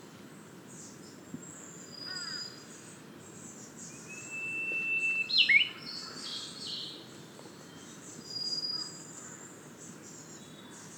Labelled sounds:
Brown-flanked Bush Warbler (Horornis fortipes)
- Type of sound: song
- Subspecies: robustipes
- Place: Alishan Youth Center, Taiwan, Chiayi County, Taiwan Province0
- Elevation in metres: 2000
- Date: 2019-06-20 16:09